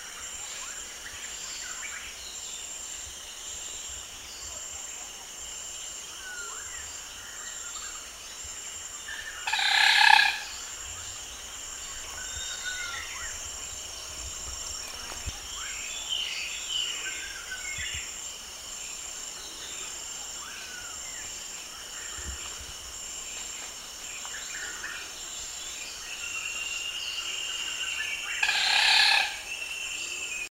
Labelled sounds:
Grey-headed Broadbill (Smithornis sharpei)
- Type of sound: song